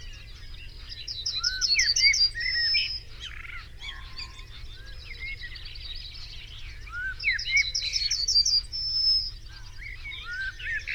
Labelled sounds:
Yellowhammer (Emberiza citrinella)
- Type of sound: song